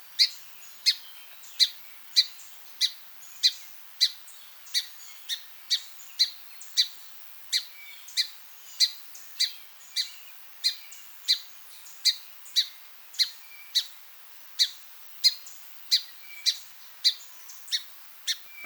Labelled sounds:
Song Sparrow (Melospiza melodia)
- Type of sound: alarm call, call
- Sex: female, male
- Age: adult
- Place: Openlands Lakeshore Preserve, Lake County, Illinois, United States
- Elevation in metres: 200
- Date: 2020-07-07 08:05
- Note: Same pair from XC574498. Agitated Song Sparrows calling from ground and then jumping up to the bottom limbs of an oak. Calling aggressively when I tried to move away to record a Downy Woodpecker. I presume there is a nest nearby. Light wind and high humidity. Partly cloudy skies with temps in the upper 70s